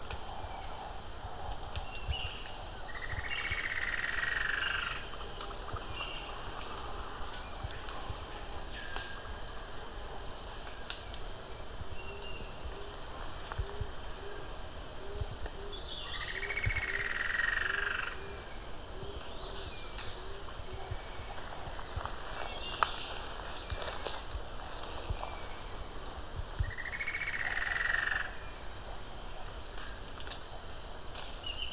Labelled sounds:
Spot-backed Antwren (Herpsilochmus dorsimaculatus)
- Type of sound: song
- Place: Iracema falls, Presidente Figueiredo, Amazonas, Brazil
- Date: 2006-07-17 08:15
- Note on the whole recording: ID certainty 100%. (Archiv. tape 391 side A track 31 seq. B)